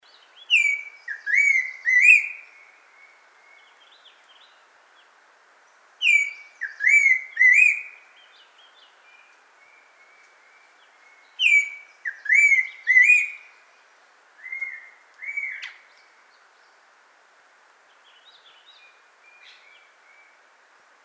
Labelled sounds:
Barred Laughingthrush (Ianthocincla lunulata)
- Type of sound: song
- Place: Wu Yi-Peng, Sichuan, China
- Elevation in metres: 2550
- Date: 2006-04-26 09:30
- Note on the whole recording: Response to playback of XC20196